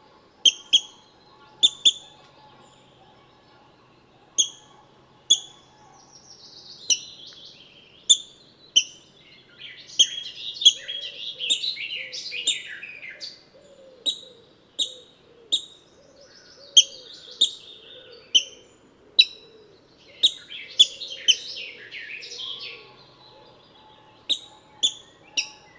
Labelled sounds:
Water Rail (Rallus aquaticus)
- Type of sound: Territorial call